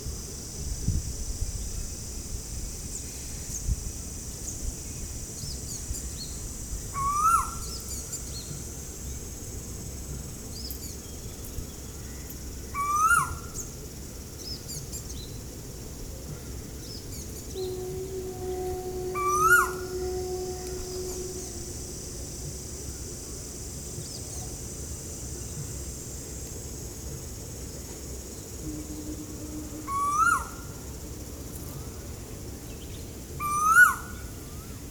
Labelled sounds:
Asian Koel (Eudynamys scolopaceus)
- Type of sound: call